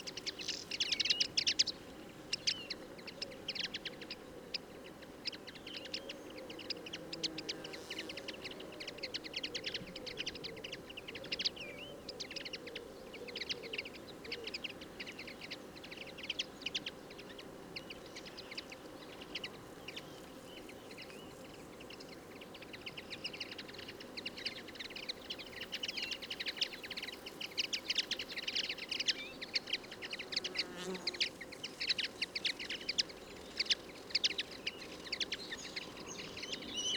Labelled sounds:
Common Linnet (Linaria cannabina)
- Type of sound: flight call
- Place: Chateaulin, Finistère, Bretagne, France
- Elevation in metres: 70
- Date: 2019-08-01 18:00